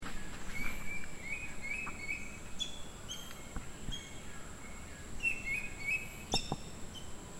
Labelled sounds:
Wallace's Hawk-Eagle (Nisaetus nanus)
- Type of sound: song
- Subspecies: nanus
- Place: Rainforest Discovery Centre, Sandakan, Sabah, Malaysia
- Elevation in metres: 50
- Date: 2016-01-28 12:00
- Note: In the canopy way of RDC, there are a pair of Wallace's Hawk Eagle breeding here